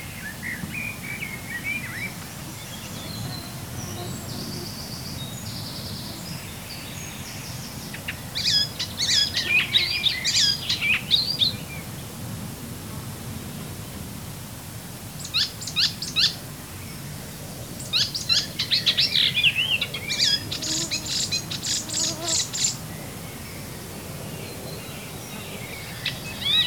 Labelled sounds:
Icterine Warbler (Hippolais icterina)
- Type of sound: song